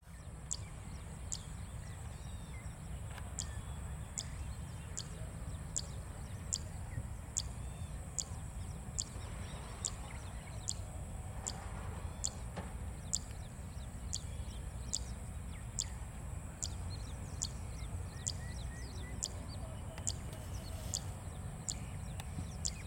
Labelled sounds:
Zitting Cisticola (Cisticola juncidis)
- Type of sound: call
- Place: OMR - Medavakkam Toll Gate (near Chennai), Kanchipuram, Tamil Nadu, India
- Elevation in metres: 0
- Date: 2017-02-11 09:00